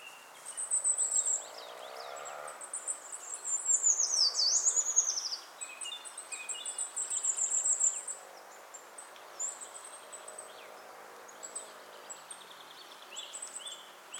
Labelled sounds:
Eurasian Treecreeper (Certhia familiaris)